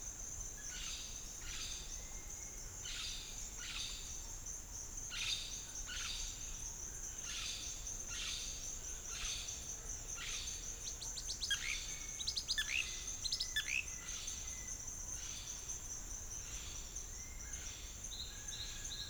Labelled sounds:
Blue-crowned Manakin (Lepidothrix coronata)
- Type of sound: song